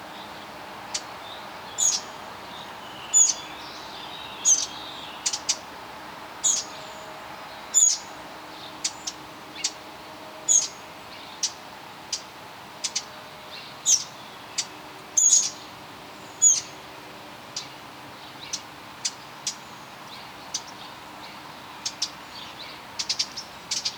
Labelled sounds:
Eurasian Blackcap (Sylvia atricapilla)
- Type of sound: begging call
- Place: Gemeinde Schlins (near Schlins), Feldkirch, Vorarlberg, Austria
- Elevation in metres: 550
- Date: 2021-06-02 07:00